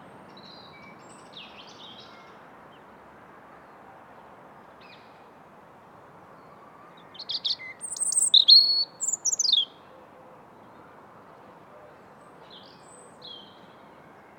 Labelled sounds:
European Robin (Erithacus rubecula)
- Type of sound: song